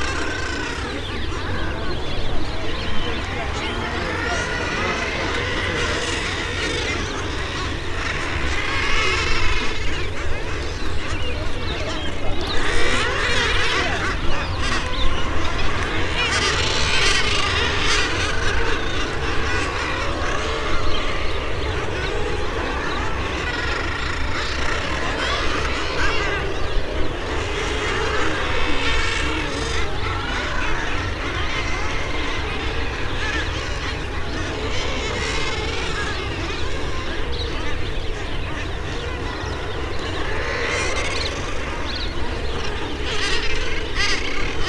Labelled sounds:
Common Murre (Uria aalge)
- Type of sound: call